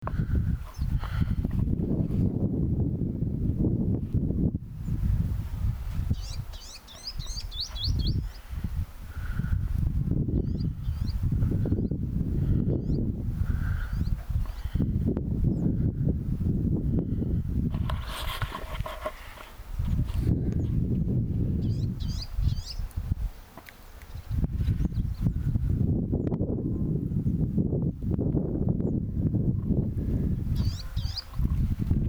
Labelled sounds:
Dusky Sunbird (Cinnyris fuscus)
- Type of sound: call
- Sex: male
- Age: adult
- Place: Leeuberg Wes, Ferreira, Free State, South Africa
- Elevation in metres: 1500
- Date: 2021-08-08 09:00